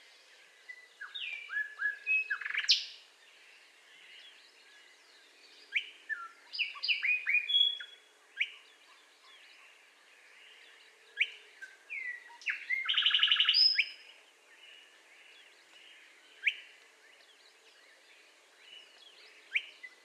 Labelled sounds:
Sinaloa Wren (Thryophilus sinaloa)
- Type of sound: song